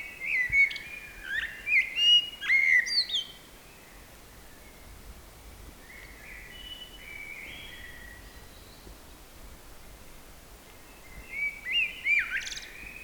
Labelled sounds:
Common Blackbird (Turdus merula)
- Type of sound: song